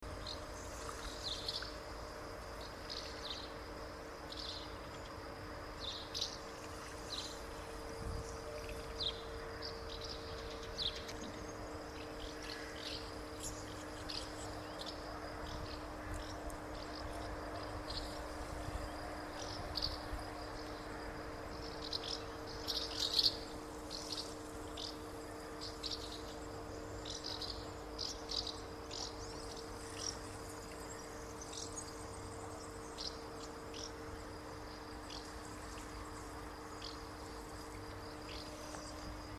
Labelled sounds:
Common House Martin (Delichon urbicum)
- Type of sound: flight call
- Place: Margem do Rio Minho, Vila Nova de Cerveira, Viana do Castelo, Portugal
- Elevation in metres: 0
- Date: 2018-06-22 18:29